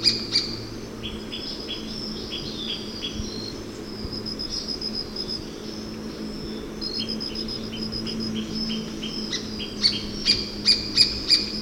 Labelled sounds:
Uniform Treehunter (Thripadectes ignobilis)
- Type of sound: song